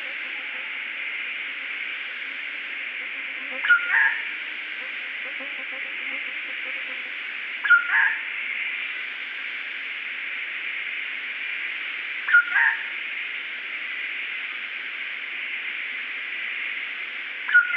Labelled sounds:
Bornean Treepie (Dendrocitta cinerascens)
- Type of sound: call